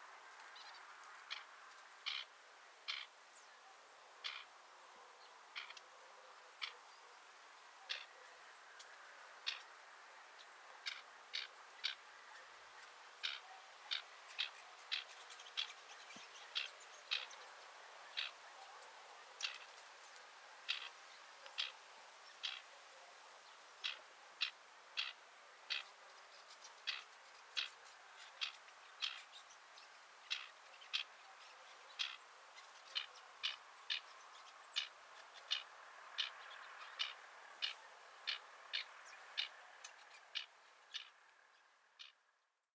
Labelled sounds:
Eurasian Reed Warbler (Acrocephalus scirpaceus)
- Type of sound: call